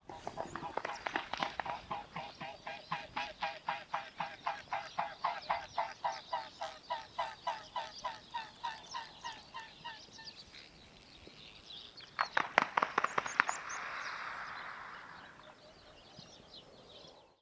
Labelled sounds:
Mute Swan (Cygnus olor)
- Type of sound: Wing beats, Water landing
- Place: Açude da Apariça, Castro Verde, Beja District, Portugal
- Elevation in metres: 170
- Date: 2023-02-26 12:42